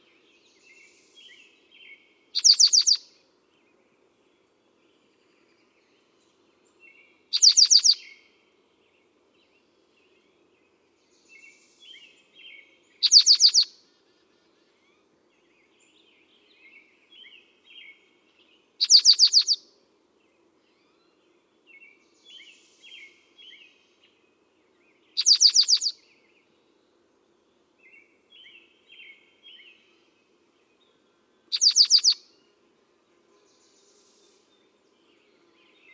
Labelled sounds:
Spotted Towhee (Pipilo maculatus)
- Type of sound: song
- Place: Mission Creek Nature Park (near Olympia), Thurston County, Washington, United States
- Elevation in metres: 50
- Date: 2019-05-05 06:13